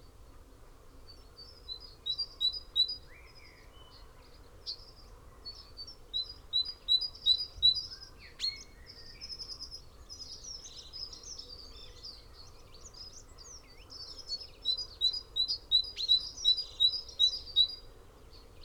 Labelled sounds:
Great Tit (Parus major)